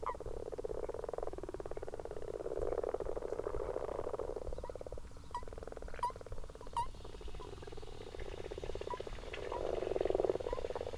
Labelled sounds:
Common Frog (Rana temporaria)
- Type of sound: advertisement call